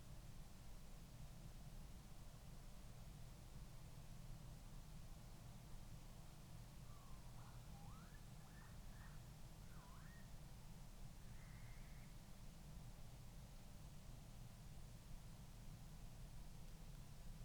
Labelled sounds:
Tawny Owl (Strix aluco)